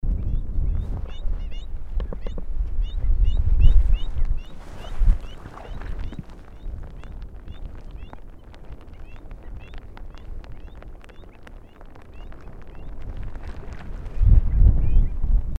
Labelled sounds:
Andean Avocet (Recurvirostra andina)
- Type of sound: alarm call
- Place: Laguna Runtuyoc, Jujuy, Argentina
- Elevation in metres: 3500
- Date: 2012-02-12 19:00